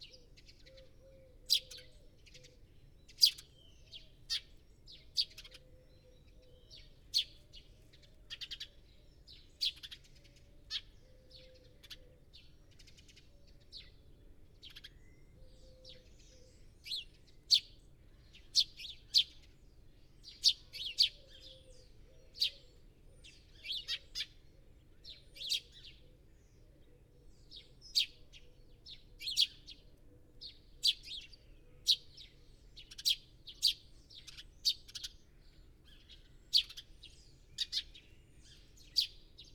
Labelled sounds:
Eurasian Tree Sparrow (Passer montanus)
- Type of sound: call